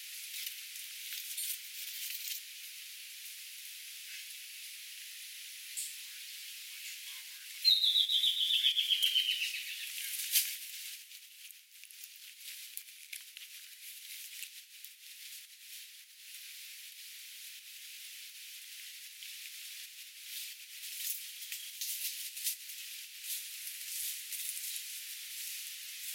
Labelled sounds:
White-browed Antbird (Myrmoborus leucophrys)
- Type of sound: song